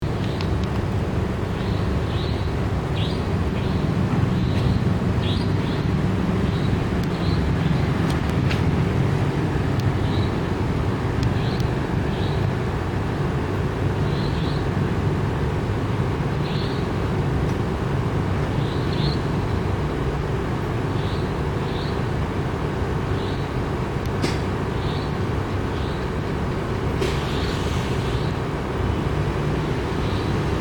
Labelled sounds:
Savanna Nightjar (Caprimulgus affinis)
- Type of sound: call
- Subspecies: affinis
- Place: Nusa Dua beach hotel garden, Nusa Dua, Bali, Indonesia
- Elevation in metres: 10
- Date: 2013-10-14 18:30